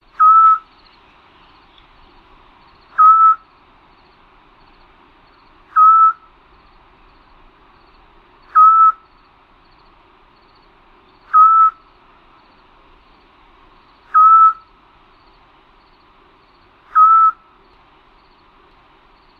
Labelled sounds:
Eurasian Scops Owl (Otus scops)
- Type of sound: song
- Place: Demirkazık, Çamardı, Nigde, Turkey
- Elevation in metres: 1400
- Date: 2007-05-22 07:00